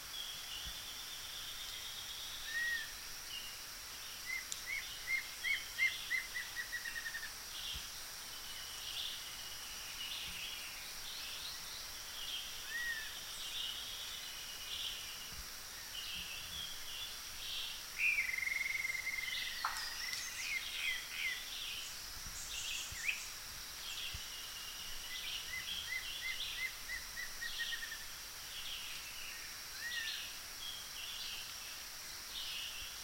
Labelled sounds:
Swainson's Flycatcher (Myiarchus swainsoni)
- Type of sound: song